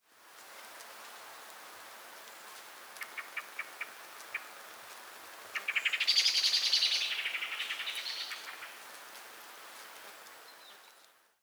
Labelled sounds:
Common Blackbird (Turdus merula)
- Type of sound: alarm call
- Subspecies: intermedius
- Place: Zeravshon Nature Reserve, Jomboy District, Samarkand Province, Uzbekistan
- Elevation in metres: 750
- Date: 2024-02-18 15:30